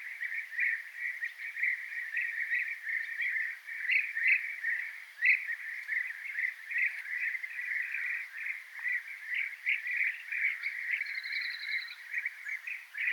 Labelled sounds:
European Bee-eater (Merops apiaster)
- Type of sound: flight call